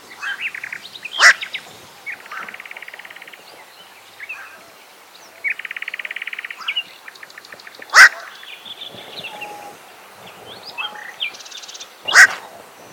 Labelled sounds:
Black-crowned Night Heron (Nycticorax nycticorax)
- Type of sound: flight call
- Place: Vauvert, Gard, Languedoc-Roussillon, France
- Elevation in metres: 0
- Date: 2017-05-19 21:30